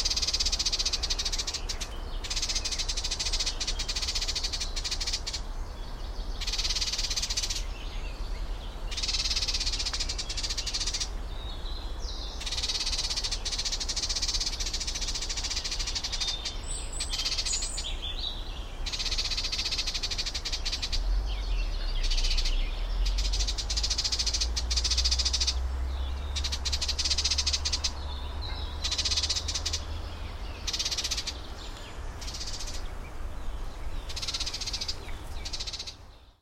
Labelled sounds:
Melodious Warbler (Hippolais polyglotta)
- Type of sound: alarm call